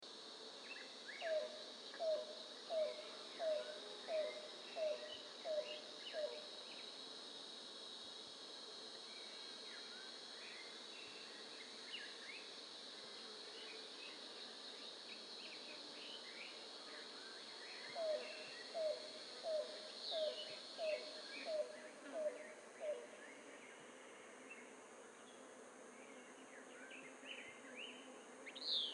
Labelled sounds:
Yellow-billed Cuckoo (Coccyzus americanus)
- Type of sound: song
- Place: Cañón Cieneguilla, Alamos, Sonora, MX, Mexico
- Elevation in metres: 500
- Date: 2019-07-25 09:03
- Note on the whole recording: distant bird across a small valley; not seen; different from any recorded earlier; a.k.a. C. a. occidentalis